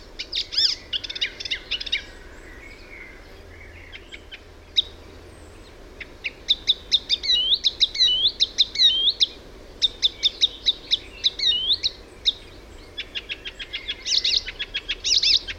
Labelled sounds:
Icterine Warbler (Hippolais icterina)
- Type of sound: song